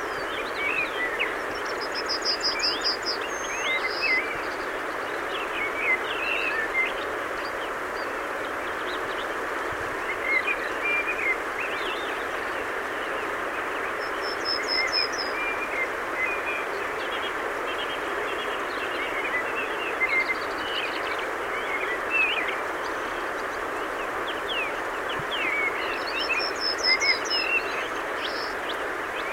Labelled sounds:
Yellowhammer (Emberiza citrinella)
- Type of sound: song